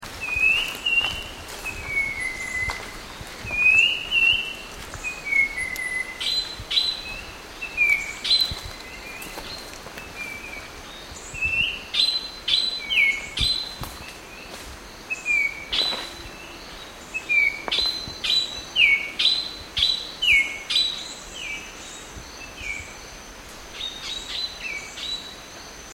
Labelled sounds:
Yellow-backed Oriole (Icterus chrysater)
- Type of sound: call
- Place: Lago Bayano, Panama
- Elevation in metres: 50
- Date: 2009-01-03 8:00